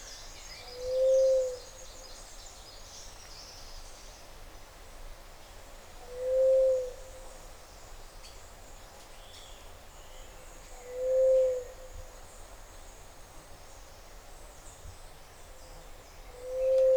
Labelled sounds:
Grey-fronted Dove (Leptotila rufaxilla)
- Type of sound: song